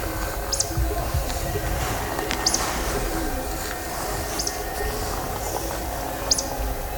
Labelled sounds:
Eurasian Woodcock (Scolopax rusticola)
- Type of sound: song
- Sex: male
- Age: adult
- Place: Wildhaus, Toggenburg, Sankt Gallen, Switzerland
- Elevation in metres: 1330
- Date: 2022-06-10 23:06
- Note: Puitzen. Leider mit sehr vielen Kuhglocken im Hintergrund. Vogel vorbeifliegen gesehen